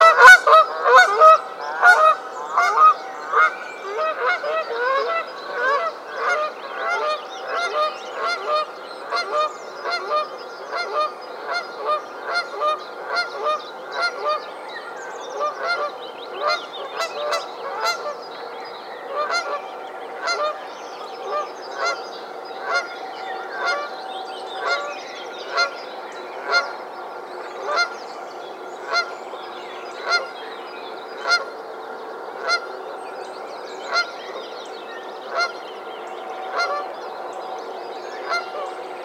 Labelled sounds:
Canada Goose (Branta canadensis)
- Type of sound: call, flight call
- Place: Kesseldorf, Bas-Rhin, Alsace-Champagne-Ardenne-Lorraine, France
- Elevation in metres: 130
- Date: 2016-05-07 07:00
- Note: 2 Branta canadensis where landing